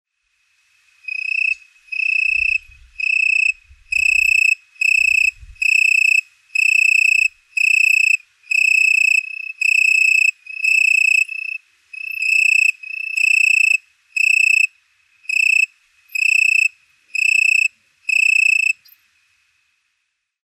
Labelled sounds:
Tree Cricket (Oecanthus pellucens)
- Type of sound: calling song
- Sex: male
- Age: adult
- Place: Capel-le-Ferne cliffs, Kent, England, United Kingdom
- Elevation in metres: 1
- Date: 2023-10-07 19:30
- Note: Calling song/stridulation from a male European Tree-cricket (Oecanthus pellucens) in calcareous grassland dominated by Rock Samphire (Crithmum maritimum) at base of limestone cliffs. Repeated melodic echemes composed of 8-21 syllables (0.29-0.72 sec) repeated around 60 times per minute at 22°C. Carrier wave frequency at 2.6 kHz. Over 50 males singing along one small stretch of coastline here